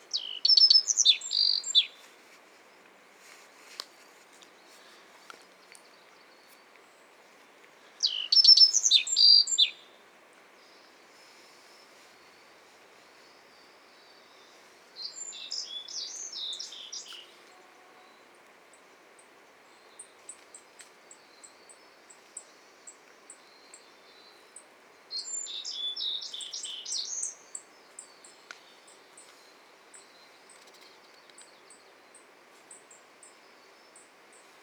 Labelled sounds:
Black-faced Bunting (Emberiza spodocephala)
- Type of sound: call, song
- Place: Slyudyansky District, Irkutskaya oblast, Russian Federation
- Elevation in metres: 500
- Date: 2019-06-27 05:00